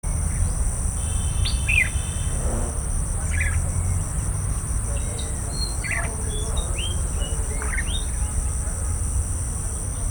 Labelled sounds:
White-spotted Fantail (Rhipidura albogularis)
- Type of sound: song
- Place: Bardez (near Calangute), North Goa, Goa, India
- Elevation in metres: 10
- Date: 2014-11-27 10:30